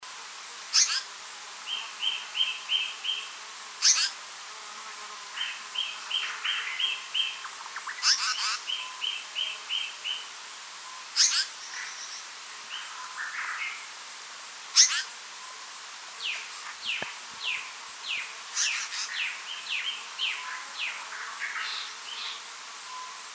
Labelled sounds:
Blue-mantled Crested Flycatcher (Trochocercus cyanomelas)
- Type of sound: call, song
- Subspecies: bivittatus
- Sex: male
- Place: Arabuko-Sokoke Forest, Kenya
- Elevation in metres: 60
- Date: 2018-12-05 09:06